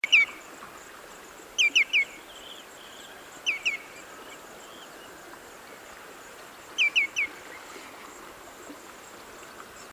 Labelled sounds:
Common Greenshank (Tringa nebularia)
- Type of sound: flight call
- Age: adult
- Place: Mida Creek, Kenya
- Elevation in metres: 0
- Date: 2020-02-23 08:10